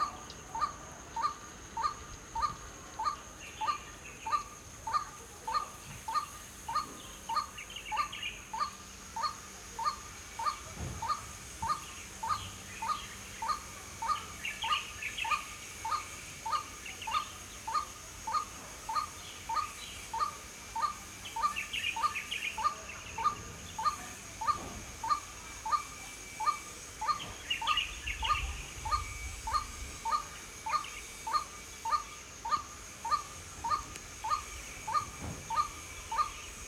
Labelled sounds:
White-breasted Waterhen (Amaurornis phoenicurus)
- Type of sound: call
- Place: Fengshou road, Dongfang, Hainan, China
- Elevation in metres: 10
- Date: 2023-03-15 18:00